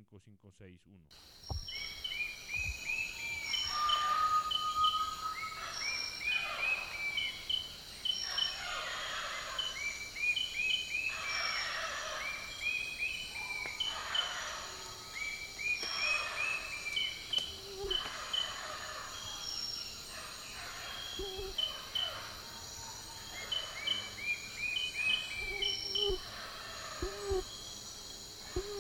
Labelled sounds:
Citron-bellied Attila (Attila citriniventris)